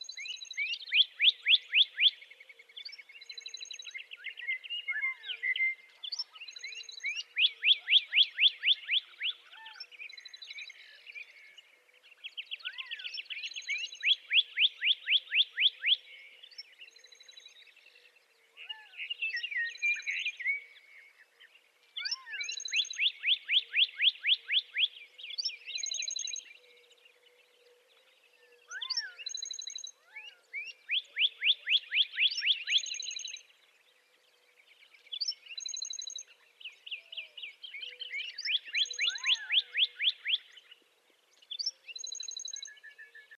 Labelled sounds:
Scott's Oriole (Icterus parisorum)
- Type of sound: dawn song